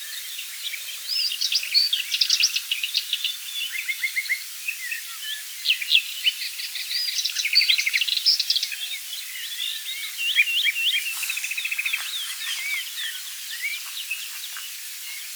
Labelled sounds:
Eastern Subalpine Warbler (Curruca cantillans)
- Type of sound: song
- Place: Aumelas, Hérault, Occitanie, France
- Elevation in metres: 200
- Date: 2017-06-10 09:00